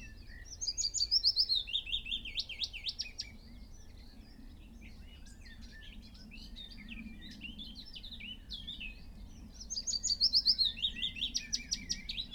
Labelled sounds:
Willow Warbler (Phylloscopus trochilus)
- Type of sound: song